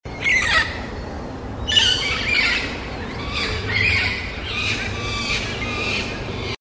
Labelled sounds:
Lilac-crowned Amazon (Amazona finschi)
- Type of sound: call
- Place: Parque Los Colomos, Guadalajara, Jalisco, Mexico
- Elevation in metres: 1600
- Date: 2015-07-25 09:30